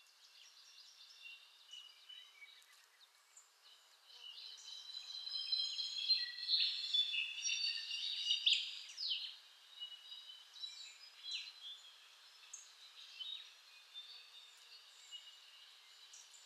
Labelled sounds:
Brown-backed Solitaire (Myadestes occidentalis)
- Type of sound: song